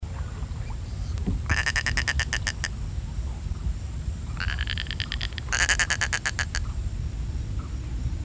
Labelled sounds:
Snail Kite (Rostrhamus sociabilis)
- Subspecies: sociabilis
- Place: Manabí: La Segua marsh (Chone lakes), Ecuador
- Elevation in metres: 18
- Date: 2015-03-25 07:50
- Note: Marsh